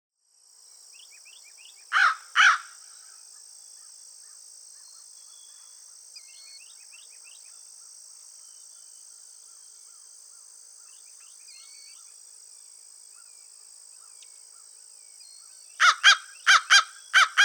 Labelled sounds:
American Crow (Corvus brachyrhynchos)
- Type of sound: call
- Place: River Lakes Conservation Area near Viera, Brevard Co, Florida, United States
- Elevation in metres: 0
- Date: 2013-12-05 09:02
- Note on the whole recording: Perched on a tree mostly surrounded by grasslands